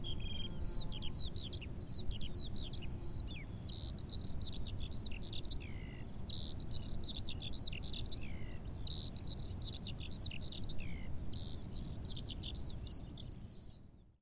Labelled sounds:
Eurasian Skylark (Alauda arvensis)
- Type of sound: song